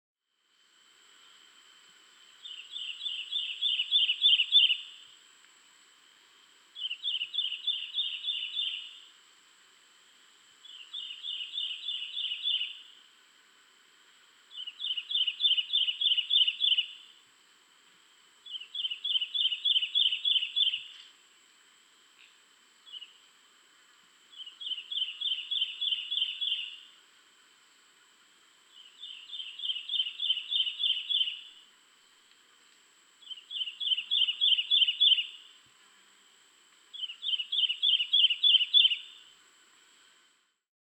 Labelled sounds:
Lemon-chested Greenlet (Hylophilus thoracicus)
- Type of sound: song
- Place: Mozeskreek area, W Suriname, Suriname
- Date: 2010-03-14